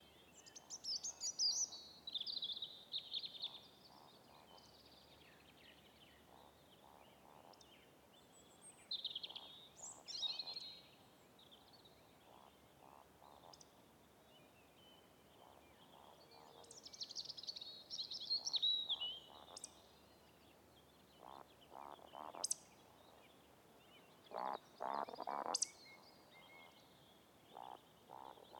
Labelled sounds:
Eurasian Woodcock (Scolopax rusticola)
- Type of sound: song
- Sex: male
- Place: Harwood Forest, Northumberland, England, United Kingdom
- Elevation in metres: 280
- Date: 2015-06-08 22:10
- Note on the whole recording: roding call 2 adjacent males, first bird passes mic then second